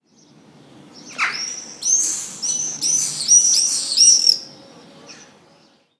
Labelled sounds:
Pallid Swift (Apus pallidus)
- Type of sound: call
- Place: Cordes-sur-Ciel, Tarn, Occitanie, France
- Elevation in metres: 280
- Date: 2018-05-22 07:30